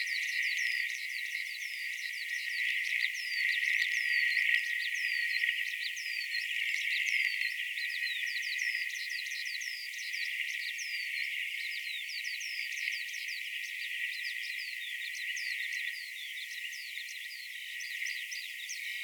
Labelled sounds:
Oriental Skylark (Alauda gulgula)
- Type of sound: song